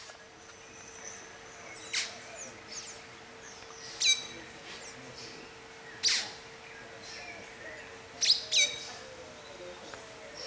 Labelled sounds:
Black-headed Saltator (Saltator atriceps)
- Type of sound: song
- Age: adult
- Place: San Antonio de Oriente, San Antonio de Oriente, Francisco Morazán Department, Honduras
- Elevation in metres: 800
- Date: 2023-05-12 08:00
- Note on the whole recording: Full original recording. In upper canopy. Bird going from one ornamental tree to another including a mandarin tree. Other BHS in area. BHSs commonly seen and heard in same area